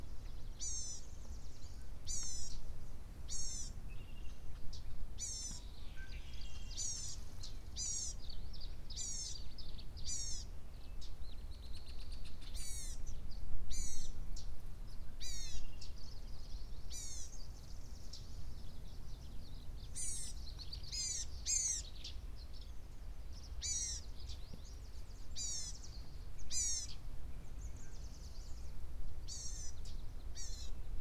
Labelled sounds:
Blue-grey Gnatcatcher (Polioptila caerulea)
- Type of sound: call
- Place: Point Pelee National Park (near Wheatley), Essex County, Ontario, Canada
- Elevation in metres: 180
- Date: 2023-05-15 13:04